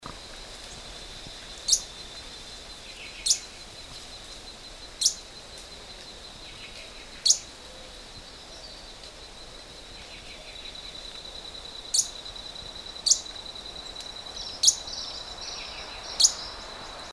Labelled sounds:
Yellow-lored Tody-Flycatcher (Todirostrum poliocephalum)
- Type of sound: call
- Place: Estacao Ecologica de Jatai - Luis Antonio, Sao Paulo State, Brazil
- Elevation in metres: 651